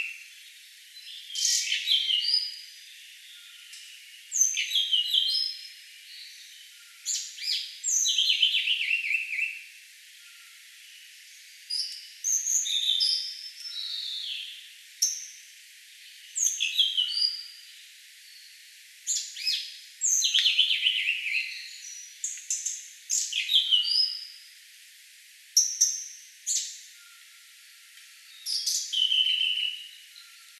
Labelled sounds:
White-tailed Flycatcher (Cyornis concretus)
- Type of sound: song